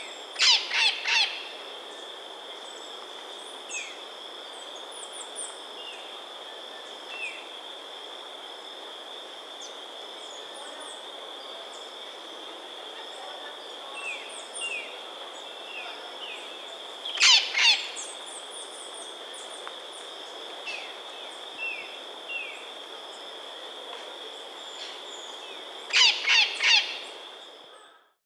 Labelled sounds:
Bronze-winged Parrot (Pionus chalcopterus)
- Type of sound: flight call
- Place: Santuario de Flora y Fauna Otún-Quimbaya, Pereira, Risaralda, Colombia
- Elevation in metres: 1700
- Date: 2018-12-14 17:00